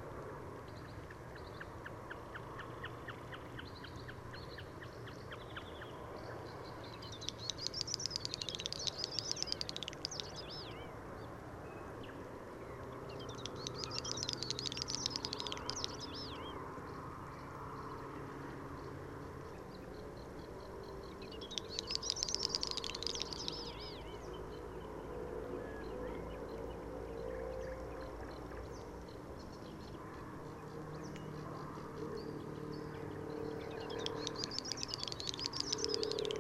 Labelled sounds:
Great Snipe (Gallinago media)
- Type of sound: song